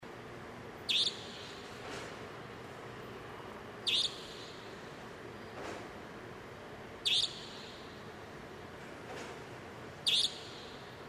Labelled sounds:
Savanna Nightjar (Caprimulgus affinis)
- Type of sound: song
- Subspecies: stictomus
- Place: Houyi Station, Kaohsiung City, Taiwan
- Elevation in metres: 20
- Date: 2015-02-18 23:03
- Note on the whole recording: An individual singing on a rooftop of a populated building area